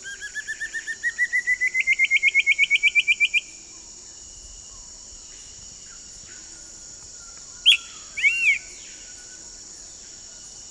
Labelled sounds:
Lawrence's Thrush (Turdus lawrencii)
- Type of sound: song
- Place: Explor Napo Lodge (canopy walkway), Peru
- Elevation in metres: 110
- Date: 2014-01-27 09:00